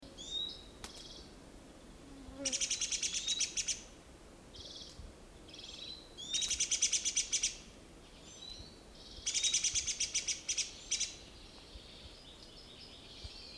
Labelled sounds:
Song Thrush (Turdus philomelos)
- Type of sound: alarm call
- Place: Muddus NP, Lule Lappmark, Sweden
- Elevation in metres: 400
- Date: 2010-06-18 19:00